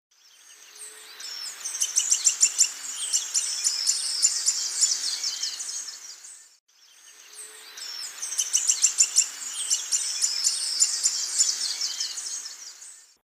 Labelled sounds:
Red-faced Spinetail (Cranioleuca erythrops)
- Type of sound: call
- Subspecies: erythrops
- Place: Pichincha: 1-4 km SSW of Tandayapa, Ecuador
- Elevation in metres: 1900